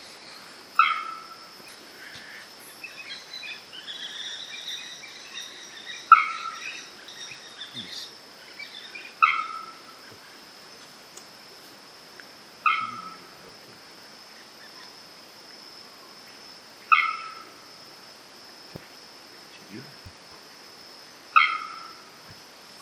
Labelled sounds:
Bearded Bellbird (Procnias averano)
- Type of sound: song
- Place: Araguaína, State of Tocantins Campus UFT, Brazil
- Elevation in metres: 260
- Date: 2019-07-18 8:10